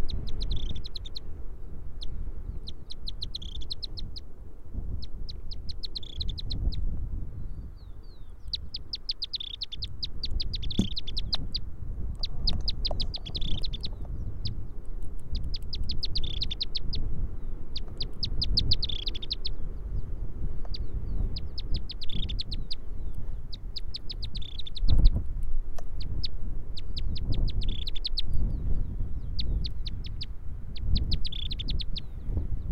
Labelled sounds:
Buff-winged Cinclodes (Cinclodes fuscus)
- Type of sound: song